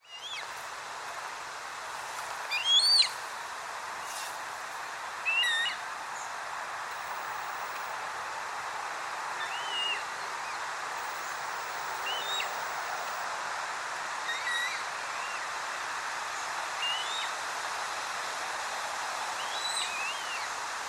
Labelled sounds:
Eurasian Coot (Fulica atra)
- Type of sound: begging call
- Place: Dommeilplantsoen, near Genneper Parken, Eindhoven, Noord-Brabant, Netherlands
- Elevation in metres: 20
- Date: 2020-06-30 11:48